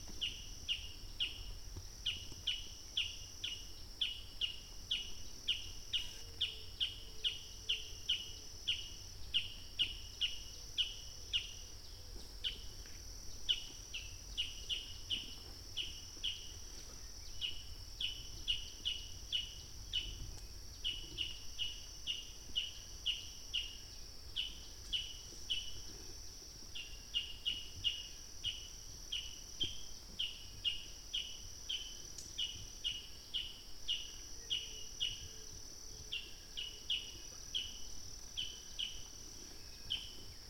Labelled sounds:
Yellow-whiskered Greenbul (Eurillas latirostris)
- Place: Kinkiizi (near Buhoma), Wilaya ya Kanungu, Mkoa wa Magharibi, Uganda
- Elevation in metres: 1600
- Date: 2005-11-02 14:00
- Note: No modification. Along the main trail in the rainforest, heard only